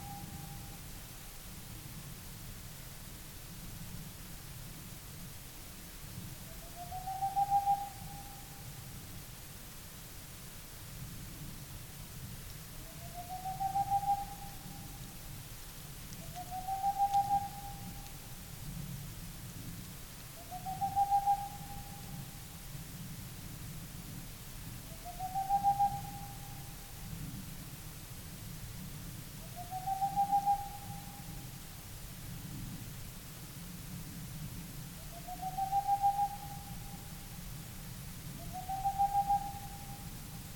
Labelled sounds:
Boreal Owl (Aegolius funereus)
- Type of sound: song